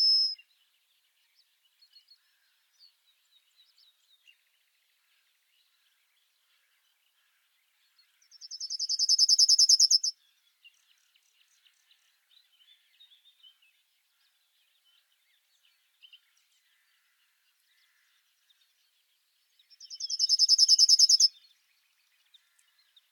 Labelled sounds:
Yellowhammer (Emberiza citrinella)
- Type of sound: song